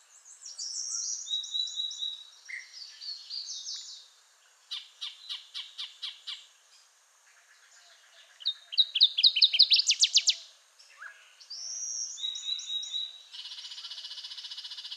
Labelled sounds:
Northern Waterthrush (Parkesia noveboracensis)